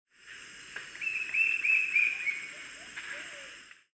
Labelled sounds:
Cream-colored Woodpecker (Celeus flavus)